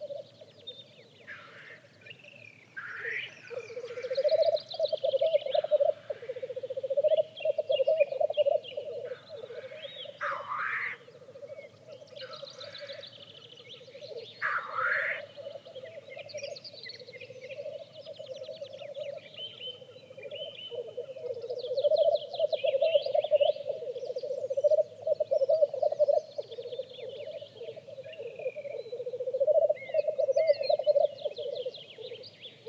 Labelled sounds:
Black Grouse (Lyrurus tetrix)
- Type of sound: song